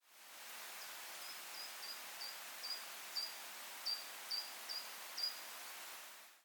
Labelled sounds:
Short-toed Treecreeper (Certhia brachydactyla)
- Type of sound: call
- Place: Genova, Città Metropolitana di Genova, Liguria, Italy
- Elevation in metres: 440
- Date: 2020-12-08 16:49